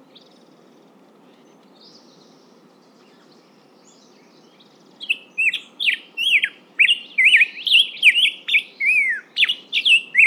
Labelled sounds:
Black-headed Grosbeak (Pheucticus melanocephalus)
- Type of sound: song